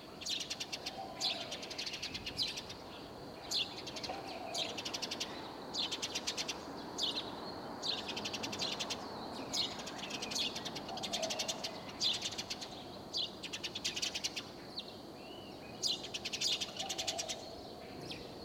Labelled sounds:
Eurasian Tree Sparrow (Passer montanus)